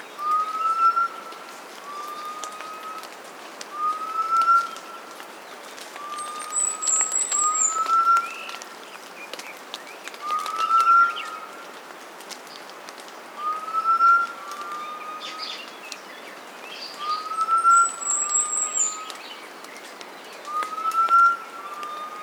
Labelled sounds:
White-necklaced Partridge (Arborophila gingica)
- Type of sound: call